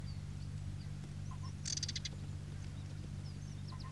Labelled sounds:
Sedge Warbler (Acrocephalus schoenobaenus)
- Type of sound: call
- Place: Derrynafinnia, County Cork, Ireland
- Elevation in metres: 0
- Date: 2022-05-27 07:30